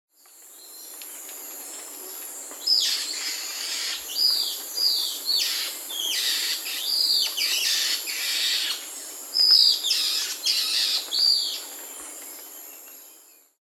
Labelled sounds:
Ocellated Antbird (Phaenostictus mcleannani)
- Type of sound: call, calls
- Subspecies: pacificus
- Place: Esmeraldas: Playa de Oro, village and vicinity, Río Santiago, Ecuador
- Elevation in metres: 130
- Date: 1997-03-14